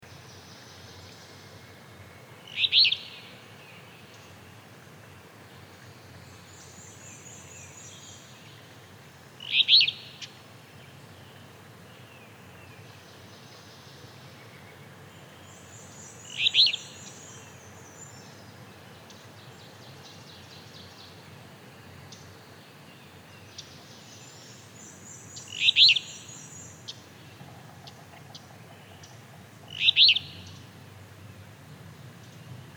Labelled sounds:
Alder Flycatcher (Empidonax alnorum)
- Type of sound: song
- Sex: male
- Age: adult
- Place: Hollis, Hillsborough County, New Hampshire, United States
- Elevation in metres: 80
- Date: 2019-05-20 10:30